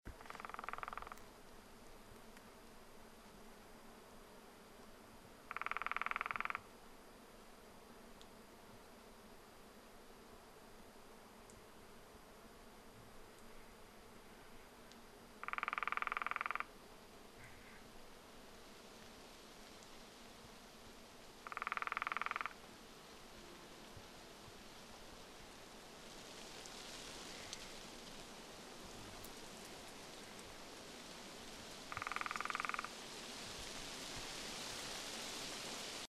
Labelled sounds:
Nuttall's Woodpecker (Dryobates nuttallii)
- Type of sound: drumming
- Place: Meling Ranch, Sierra San Pedro Martir, Baja California, Mexico
- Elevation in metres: 600
- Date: 2010-09-23